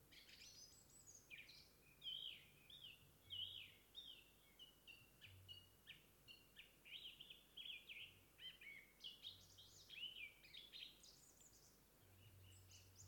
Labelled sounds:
Song Thrush (Turdus philomelos)